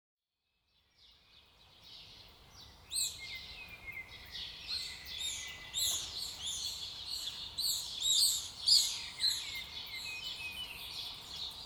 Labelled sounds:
Pallid Swift (Apus pallidus)
- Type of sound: call, duet
- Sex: female, male
- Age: adult
- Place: Córdoba, Córdoba, Andalucía, Spain
- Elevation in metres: 110
- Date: 2021-05-10
- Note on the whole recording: esta colonia de vencejo pálido alojada en una grieta del contrafuerte de la vetusta iglesia de Santa Marina es, sin duda alguna, la más estética de córdoba. En la fisura conviven varias clases de murciélago que se llegan a oír en alguna de las grabaciones junto a la ya mencionada especie de ave, siendo capaces de compartir el espacio en relativa armonía. grabaciones hechas al amanecer cuando se producen los relevos de las parejas en sus nidos. aunque se ha intentado ecualizar y filtrar ha sido imposible eliminar todas las impurezas ya que es una grabación urbana